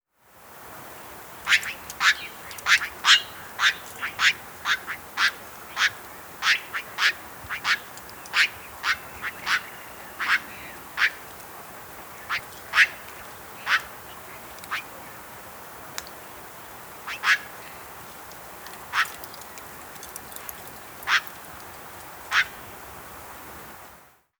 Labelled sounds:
Mexican Jay (Aphelocoma wollweberi)
- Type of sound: call
- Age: adult
- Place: Madera Canyon area, AZ, United States
- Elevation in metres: 1500
- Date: 2022-05-04 06:06